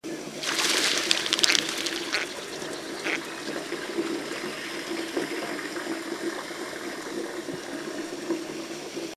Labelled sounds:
Gadwall (Mareca strepera)
- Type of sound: alarm call, flight call
- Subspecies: strepera
- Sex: female
- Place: Gmina Stary Brus (near Nowiny), Włodawa County, Lublin Voivodeship, Poland
- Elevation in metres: 170
- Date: 2014-06-29 15:40